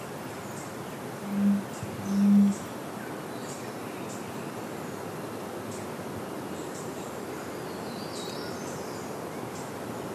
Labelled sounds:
Red-ruffed Fruitcrow (Pyroderus scutatus)
- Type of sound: song
- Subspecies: scutatus
- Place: Itatiaia National Park - Agulhas Negras road, Brazil
- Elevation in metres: 1600
- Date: 2016-08-30 07:00